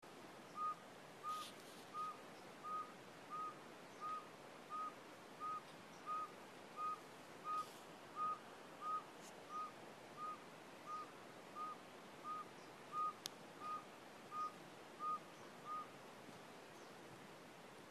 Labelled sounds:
Yungas Pygmy Owl (Glaucidium bolivianum)
- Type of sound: song
- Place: Santuario Historico Machu Picchu, Urubamba, Cuzco, Peru
- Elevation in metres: 3300
- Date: 2014-07-24 07:40
- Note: Yungas Pygmy-owl (Glaucidium bolivianum)? Please comment